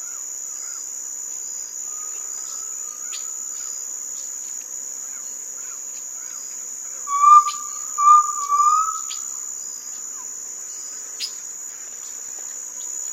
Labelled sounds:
Undulated Tinamou (Crypturellus undulatus)
- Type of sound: song